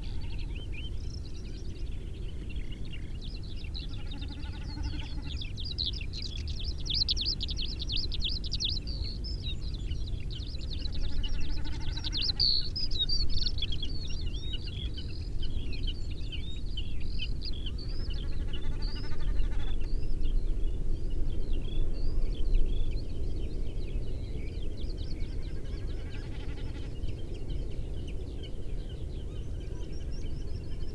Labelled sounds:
Common Snipe (Gallinago gallinago)